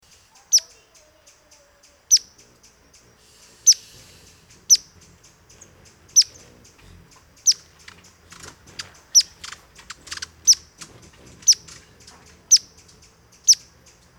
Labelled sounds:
Green-crowned Brilliant (Heliodoxa jacula)
- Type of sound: call
- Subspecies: jamersoni
- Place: Milpe, Pichincha, Ecuador
- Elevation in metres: 1300
- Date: 2010-07-20 12:30